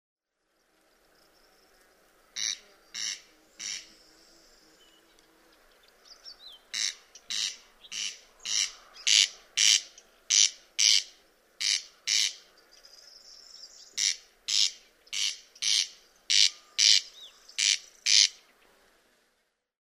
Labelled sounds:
Corn Crake (Crex crex)
- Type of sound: song
- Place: Issyk Kul, Kyrgyzstan
- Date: 2023-05-20 12:00